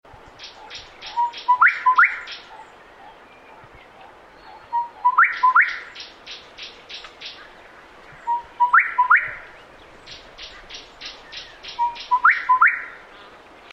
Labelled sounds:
Gorgeous Bushshrike (Telophorus viridis)
- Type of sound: call
- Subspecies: quadricolor
- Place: Bonamanzi Game Park, KwaZulu-Natal, South Africa
- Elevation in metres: 75
- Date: 2010-01-05 16:19